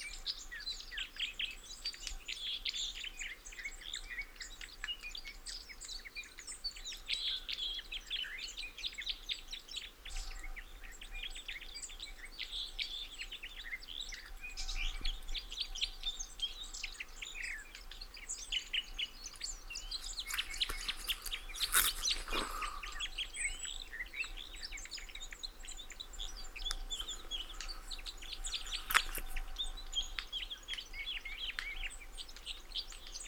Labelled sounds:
Red Crossbill (Loxia curvirostra)